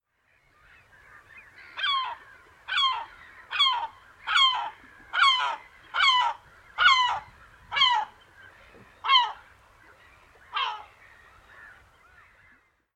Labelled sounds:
European Herring Gull (Larus argentatus)
- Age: adult
- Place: Lövöbådan, Västerbottens län, Sweden
- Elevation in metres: 0
- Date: 2020-04-22 06:00